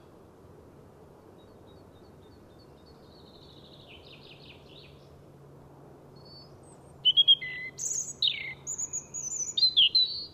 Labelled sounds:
European Robin (Erithacus rubecula)
- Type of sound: song